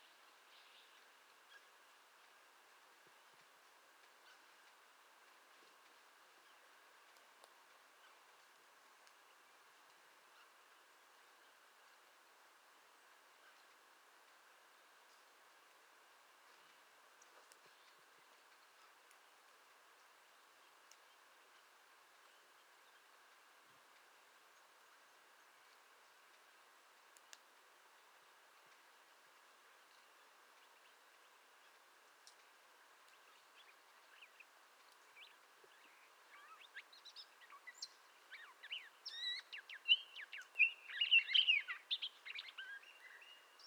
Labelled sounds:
Curve-billed Thrasher (Toxostoma curvirostre)